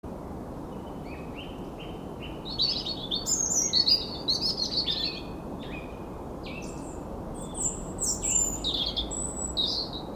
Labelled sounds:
European Robin (Erithacus rubecula)
- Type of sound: song
- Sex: male
- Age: adult
- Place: Cheboksary, Gorod Cheboksary, Chuvashia Republic, Russian Federation
- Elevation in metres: 190
- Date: 2023-06-07 04:30